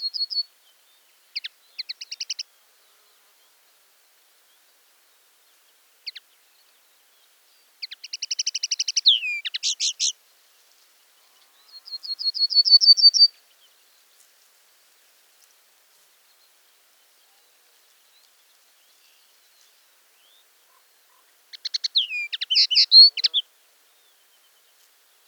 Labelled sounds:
Common Linnet (Linaria cannabina)
- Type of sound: song